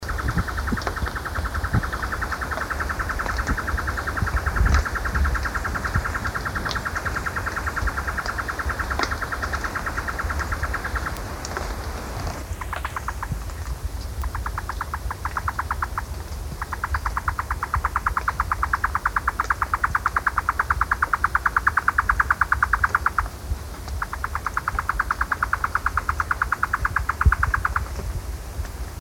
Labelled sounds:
Blackish Tapaculo (Scytalopus latrans)
- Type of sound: song
- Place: Napo: pass of Cord. de los Guacamayos, Ecuador
- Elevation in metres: 2300
- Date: 1994-06-29